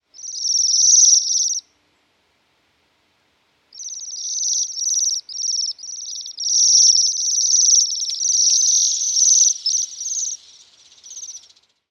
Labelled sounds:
Bohemian Waxwing (Bombycilla garrulus)
- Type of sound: call
- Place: Baggböle, Umeå, Västerbottens län, Sweden
- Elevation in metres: 10
- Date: 2022-11-24 09:30